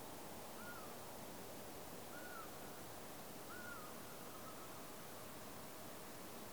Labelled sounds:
Great Spotted Cuckoo (Clamator glandarius)
- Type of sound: nocturnal flight call
- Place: Arles, Bouches-du-Rhône, Provence-Alpes-Côte d'Azur, France
- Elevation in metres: 10
- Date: 2020-04-12 03:00